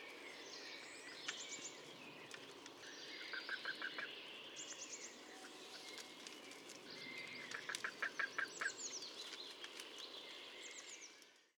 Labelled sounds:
White-tailed Eagle (Haliaeetus albicilla)
- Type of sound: begging call